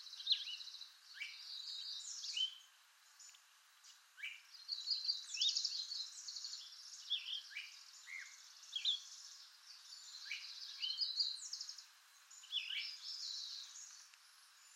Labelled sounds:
Plumbeous Vireo (Vireo plumbeus)
- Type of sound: song